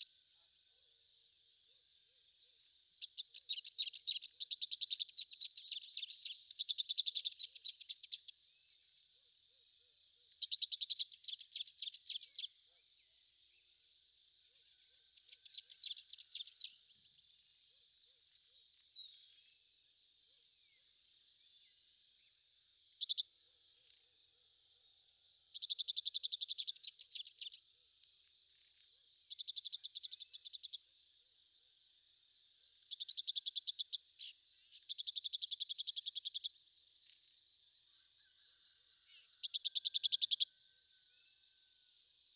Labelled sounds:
Rufous-capped Warbler (Basileuterus rufifrons)
- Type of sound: call